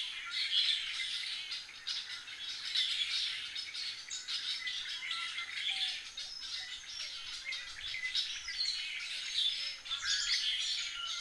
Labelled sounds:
Red-winged Blackbird (Agelaius phoeniceus)
- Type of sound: call